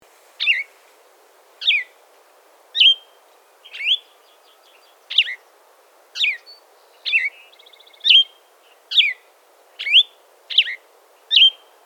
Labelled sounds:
Grey Vireo (Vireo vicinior)
- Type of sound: song
- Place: Montezuma County, Colorado, United States
- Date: 2008-05-10 06:20
- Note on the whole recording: female trill call at 58s